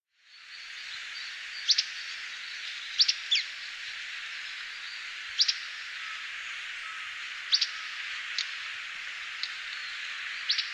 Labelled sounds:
White-throated Tyrannulet (Mecocerculus leucophrys)
- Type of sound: dawn song
- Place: Manu road high, Peru
- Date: 2009-07-20 06:30
- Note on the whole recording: ID certainty 100%. (Archiv. tape 541 side A track 126 seq. A)